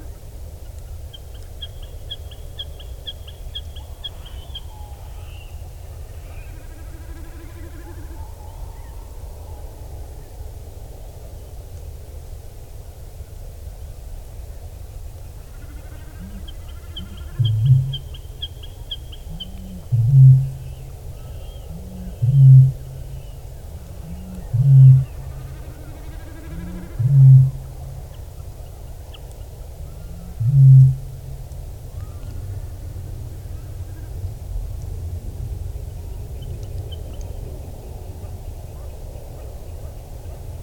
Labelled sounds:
Eurasian Bittern (Botaurus stellaris)
- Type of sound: song